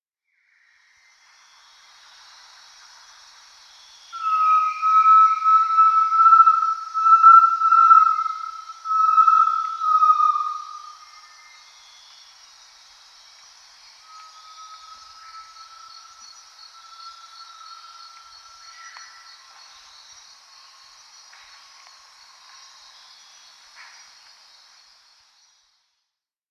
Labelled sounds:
Great Tinamou (Tinamus major)
- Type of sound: song
- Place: Pantiacolla Lodge, Madre de Dios, Peru
- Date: 2009-07-26 17:00
- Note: ID certainty 100%. (Archiv. tape 545 side A track 15 seq. A)